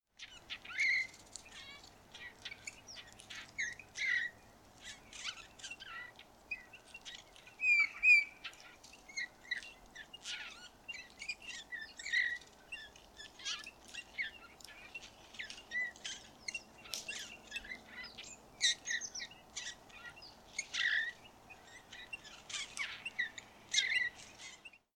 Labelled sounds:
Eurasian Bullfinch (Pyrrhula pyrrhula)
- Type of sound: song
- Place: Baggböle, Umeå, Västerbottens län, Sweden
- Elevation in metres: 10
- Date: 2020-02-05 13:00